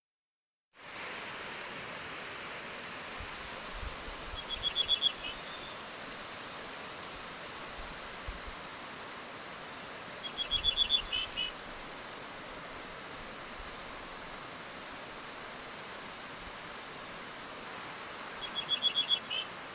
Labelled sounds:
Grey-necked Bunting (Emberiza buchanani)
- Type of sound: song
- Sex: male
- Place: Gürpınar, Van Province, Turkey
- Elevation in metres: 2000
- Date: 2013-06-23 07:00
- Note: Roaring river below